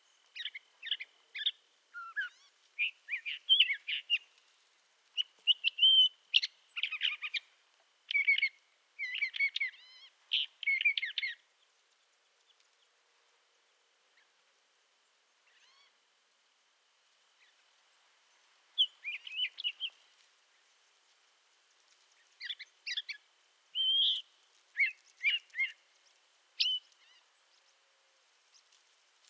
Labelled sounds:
Crissal Thrasher (Toxostoma crissale)
- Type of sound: song